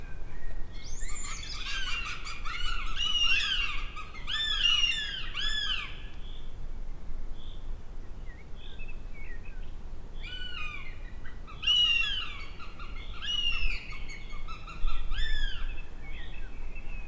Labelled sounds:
Northern Goshawk (Accipiter gentilis)
- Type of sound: begging call, call
- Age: juvenile
- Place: Gmina Rymanów, krośnieński, Województwo podkarpackie, Poland
- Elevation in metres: 650
- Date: 2018-07-03 18:30
- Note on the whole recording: not less than 3 juv; same as: XC425918